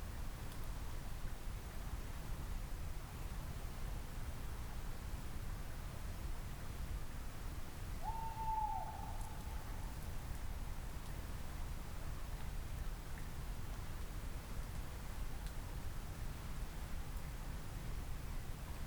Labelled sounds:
Tawny Owl (Strix aluco)
- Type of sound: song